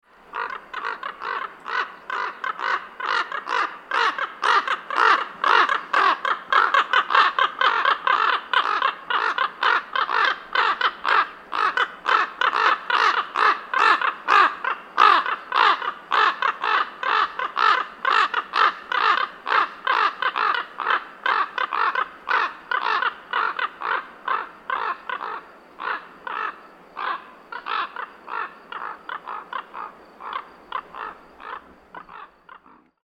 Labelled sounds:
Northern Raven (Corvus corax)
- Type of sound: alarm call, flight call
- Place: Gmina Radzanów (near Bońkowo Kościelne), Mława County, Masovian Voivodeship, Poland
- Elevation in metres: 130
- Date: 2014-05-18 14:00